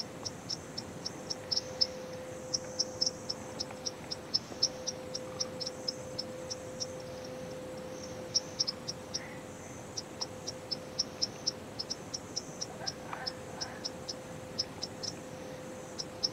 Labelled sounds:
Dendropsophus rossalleni